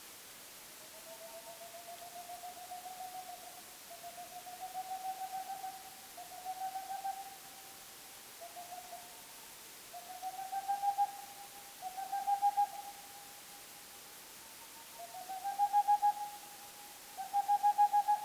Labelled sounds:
Boreal Owl (Aegolius funereus)
- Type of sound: song
- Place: Grande-Rivière Château, Jura, Bourgogne-Franche-Comté, France
- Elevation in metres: 1100
- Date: 2021-03-30 21:00